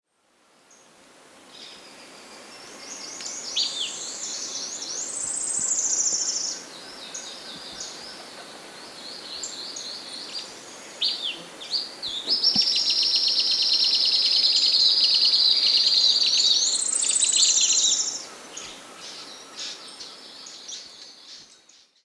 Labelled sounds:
Grey Elaenia (Myiopagis caniceps)
- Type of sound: duet, song
- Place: Campo Belo do Sul - Santa Catarina State, Brazil
- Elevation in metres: 1017
- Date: 2012-09-05 08:34